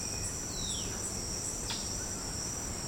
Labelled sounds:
Band-tailed Manakin (Pipra fasciicauda)
- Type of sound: call
- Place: Feijó, Acre - Gleba Afluente, Brazil
- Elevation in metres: 220
- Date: 2017-08-16 07:25